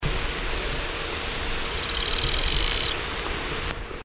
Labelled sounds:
Streak-backed Canastero (Asthenes wyatti)
- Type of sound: song
- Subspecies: aequatorialis
- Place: Chimborazo: Santa Teresita between Guamote and Tixan, Ecuador
- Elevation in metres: 3100
- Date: 1992-10-31